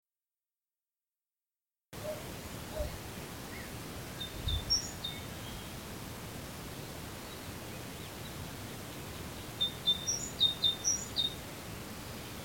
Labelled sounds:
Great Tit (Parus major)
- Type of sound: song
- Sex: male
- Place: Almargem (near Tavira), Tavira, Faro, Portugal
- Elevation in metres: 10
- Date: 2018-05-30 12:18